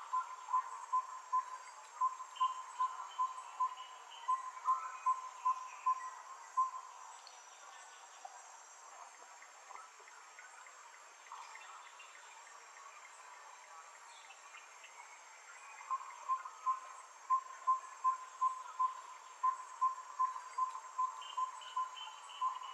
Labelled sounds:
Yellow-rumped Tinkerbird (Pogoniulus bilineatus)
- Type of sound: song